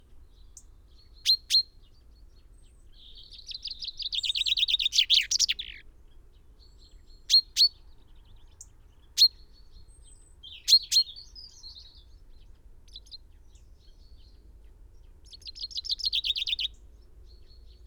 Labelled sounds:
Common Chaffinch (Fringilla coelebs)
- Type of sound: call, song
- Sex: male
- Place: Ryedale District (near West Lutton), North Yorkshire, England, United Kingdom
- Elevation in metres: 100
- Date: 2015-02-10 08:15